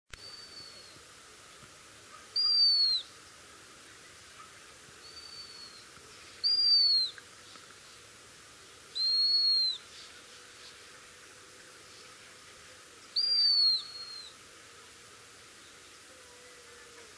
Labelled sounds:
Patagonian Tyrant (Colorhamphus parvirostris)
- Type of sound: call
- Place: Mahuida, La Reina, Santiago, Chile
- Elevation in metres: 800
- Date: 2009-08-16 18:00
- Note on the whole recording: Chilean name: Viudita, more info in